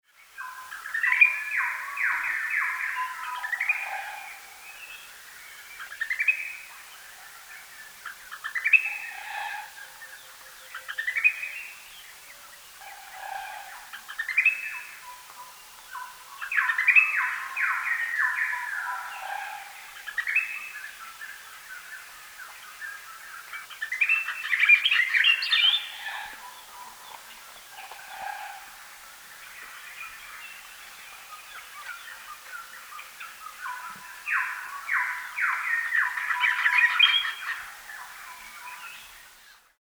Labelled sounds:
Spotted Thrush-Babbler (Illadopsis turdina)
- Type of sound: song
- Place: Nyachisala Forest, Kakoma, Mwinilunga, Northwestern Province, Zambia
- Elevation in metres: 1400
- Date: 2020-07-04
- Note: Habitat: dense riverine forest. Understory. Relatively distant recording. Also songs from more distant territory audible. Filtered and amplified